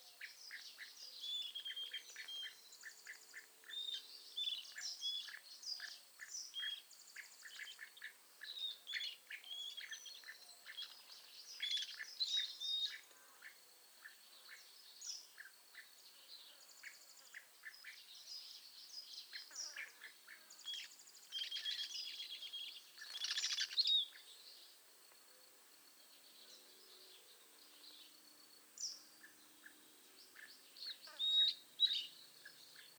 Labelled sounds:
Northern Beardless Tyrannulet (Camptostoma imberbe)
- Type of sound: call